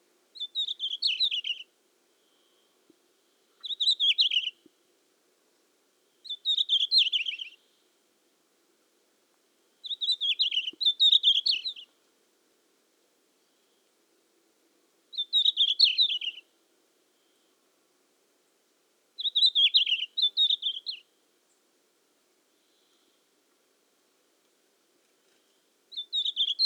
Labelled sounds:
Red-flanked Bluetail (Tarsiger cyanurus)
- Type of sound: song
- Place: Slyudyansky District, Irkutskaya oblast, Russian Federation
- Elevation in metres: 500
- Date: 2019-06-26 05:00